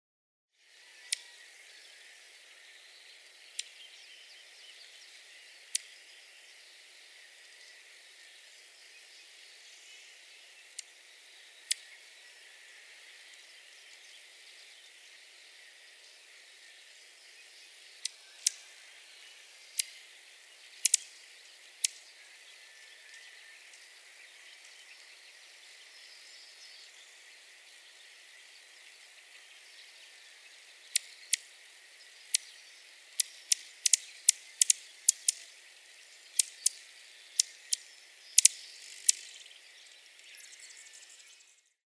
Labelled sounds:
Anna's Hummingbird (Calypte anna)
- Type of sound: flight call
- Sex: male
- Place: Bird and Butterfly Garden, Tijuana River Valley Regional Park, San Diego Co, California, United States
- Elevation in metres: 10
- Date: 2012-03-11 14:11
- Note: feeding